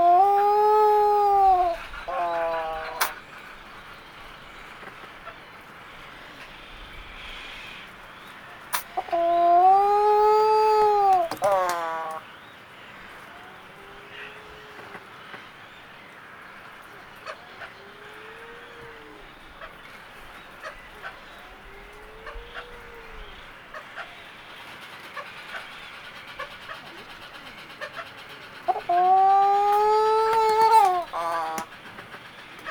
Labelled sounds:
Wedge-tailed Shearwater (Ardenna pacifica)